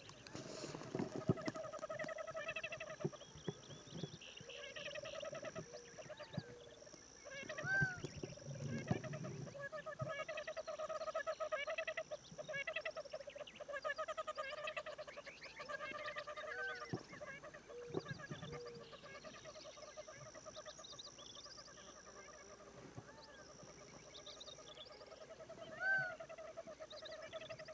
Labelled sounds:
Lesser Nighthawk (Chordeiles acutipennis)